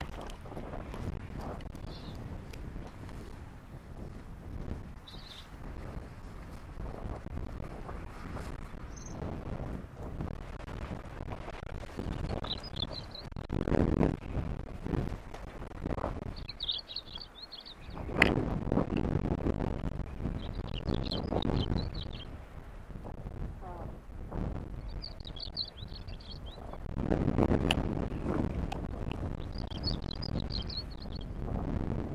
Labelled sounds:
Przevalski's Finch (Urocynchramus pylzowi)
- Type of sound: song
- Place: Hainan, Qinghai, China
- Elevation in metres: 3900
- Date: 2014-07-02 16:00
- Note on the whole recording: A bit windy in parts